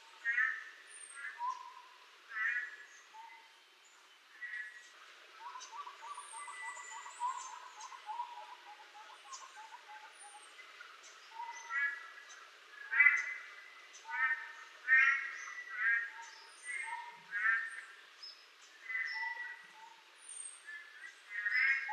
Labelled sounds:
Blue-throated Motmot (Aspatha gularis)
- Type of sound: call